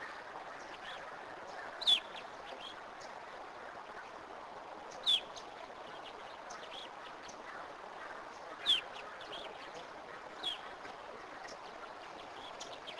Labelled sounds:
Evening Grosbeak (Hesperiphona vespertina)
- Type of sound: call